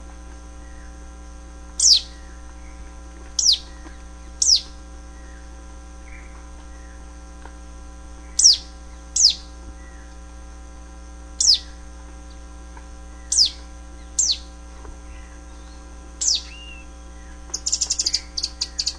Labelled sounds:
Black-throated Antbird (Myrmophylax atrothorax)